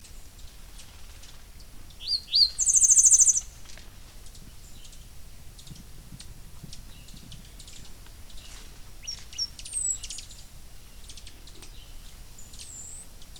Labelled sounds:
Collared Towhee (Pipilo ocai)
- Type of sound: song
- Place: Valle Nacional road, Oaxaca, Mexico
- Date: 2001-03-19 13:00
- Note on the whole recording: ID certainty 100%. (Archiv. tape 124 side B track 23 seq. B)